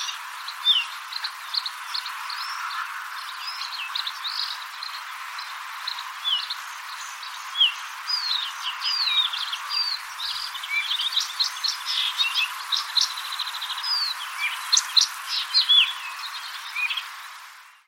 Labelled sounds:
Blyth's Reed Warbler (Acrocephalus dumetorum)
- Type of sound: song